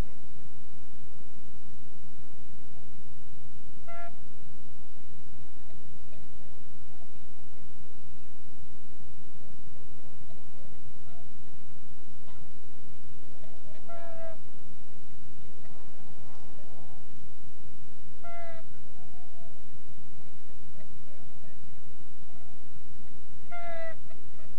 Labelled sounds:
Whooper Swan (Cygnus cygnus)
- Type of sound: nocturnal flight call